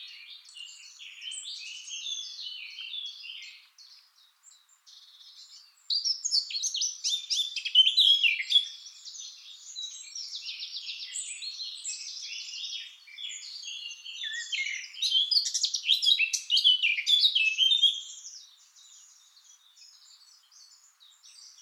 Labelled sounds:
Eurasian Blackcap (Sylvia atricapilla)
- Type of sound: song